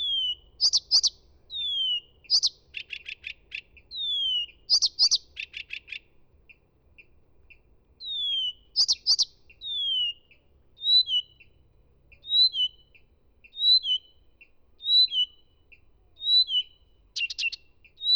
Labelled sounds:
Blyth's Reed Warbler (Acrocephalus dumetorum)
- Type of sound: song